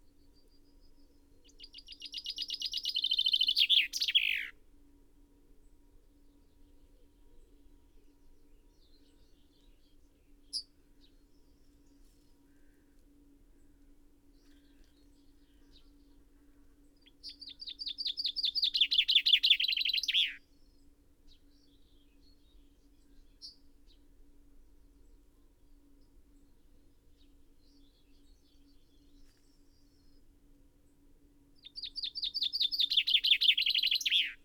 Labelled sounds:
Common Chaffinch (Fringilla coelebs)
- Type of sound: song